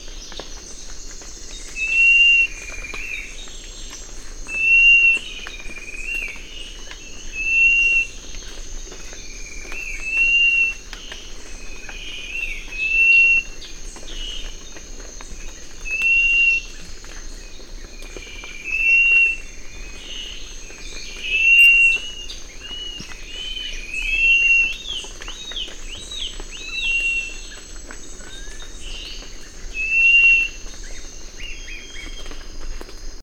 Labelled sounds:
Tawny-crowned Greenlet (Tunchiornis ochraceiceps)
- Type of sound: song